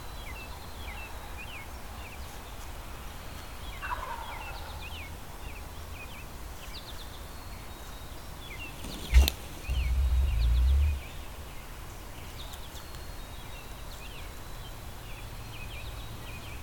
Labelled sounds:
Wild Turkey (Meleagris gallopavo)
- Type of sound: song